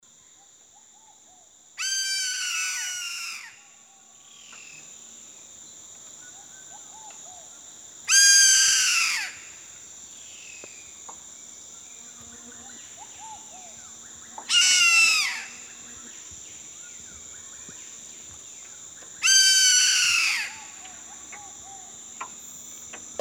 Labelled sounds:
Black Caracara (Daptrius ater)
- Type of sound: call
- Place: Rio Teuini, Serginal Tupy, Pauini, Amazonas, Brazil
- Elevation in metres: 100
- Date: 2013-05-07 08:00
- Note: 4 indivíduos